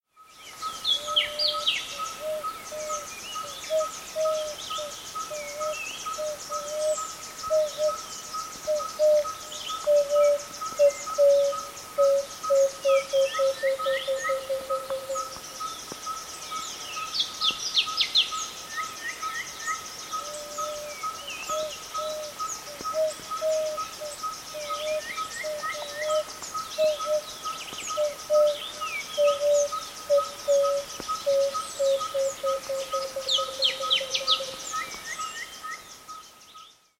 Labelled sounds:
Emerald-spotted Wood Dove (Turtur chalcospilos)
- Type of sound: song
- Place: Bathurst, Eastern Cape, South Africa
- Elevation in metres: 240
- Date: 2018-11-16 08:59
- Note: Calling from a tall tree near a stream and cliff face